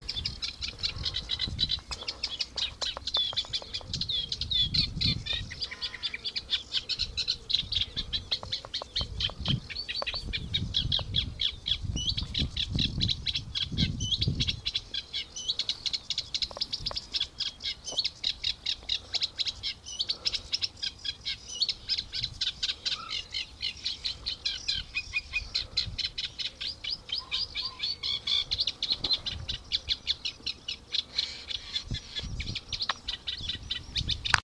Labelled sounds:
Eurasian Reed Warbler (Acrocephalus scirpaceus)
- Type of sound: song
- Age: adult
- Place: Cahore Marsh, Ireland
- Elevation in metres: 0
- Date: 2022-05-23 08:30
- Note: One of many singing birds, no alterations made